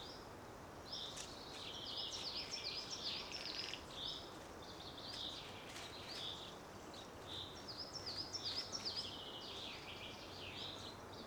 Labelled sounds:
Common Chaffinch (Fringilla coelebs)
- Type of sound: song